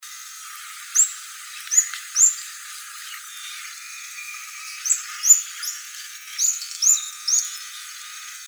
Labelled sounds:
Orange-fronted Plushcrown (Metopothrix aurantiaca)
- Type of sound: song, subsong
- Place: Finca San Jorge, Morelia/Caquetá, Colombia
- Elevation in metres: 240
- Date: 2020-07-05 09:30